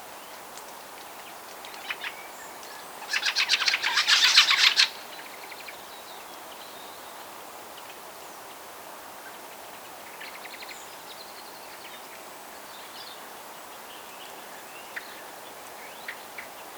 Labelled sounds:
Fieldfare (Turdus pilaris)
- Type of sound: call